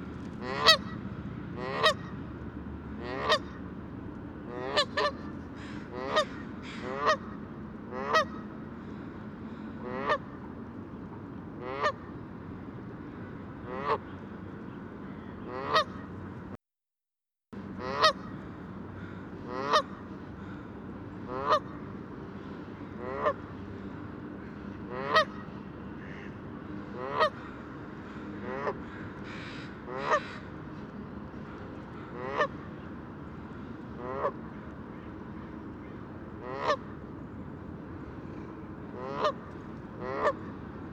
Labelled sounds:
Canada Goose (Branta canadensis)
- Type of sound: call